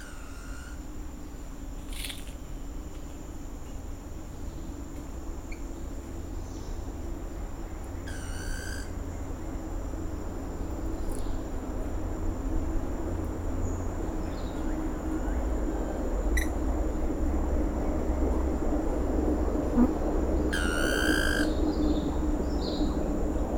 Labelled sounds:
Northern Bentbill (Oncostoma cinereigulare)